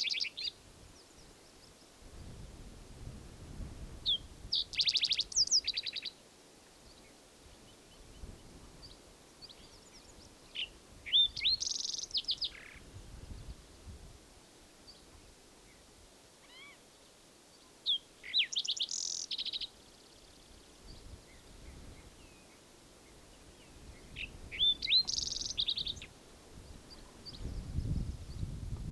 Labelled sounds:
Green-tailed Towhee (Pipilo chlorurus)
- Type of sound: song